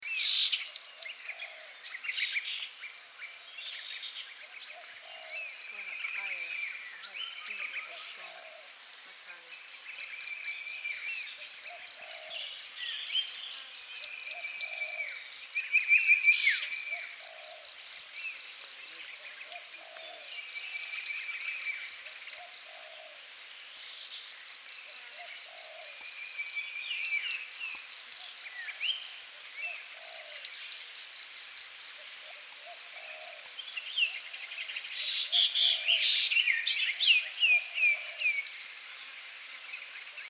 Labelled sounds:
Bar-winged Prinia (Prinia familiaris)
- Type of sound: call
- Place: Belimbingsari, Bali Barat NP, Kabupaten Jembrana, Bali, Indonesia
- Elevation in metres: 120
- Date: 2017-08-24 08:52